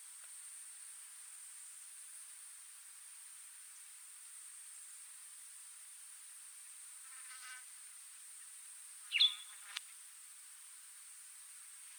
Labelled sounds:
Grey Vireo (Vireo vicinior)
- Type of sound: song